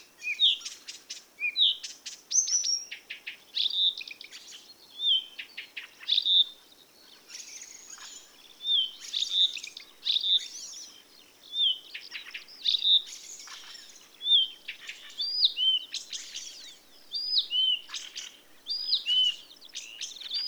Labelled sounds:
Blyth's Reed Warbler (Acrocephalus dumetorum)